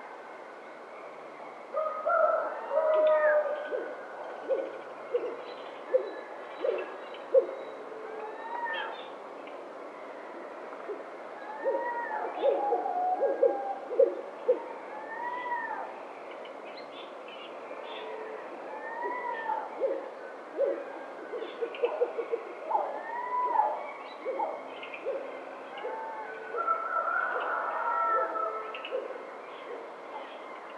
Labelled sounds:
Mottled Owl (Strix virgata)